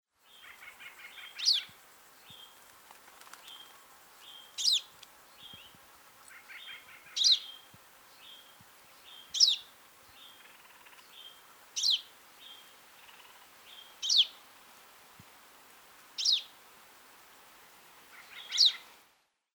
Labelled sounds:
Painted Whitestart (Myioborus pictus)
- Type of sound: call
- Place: Madera Canyon, Santa Cruz Co., Arizona, United States
- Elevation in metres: 1600
- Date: 2009-06-01 10:59